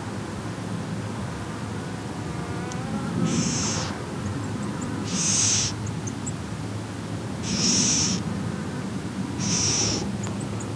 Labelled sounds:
Black-tailed Gnatcatcher (Polioptila melanura)
- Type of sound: call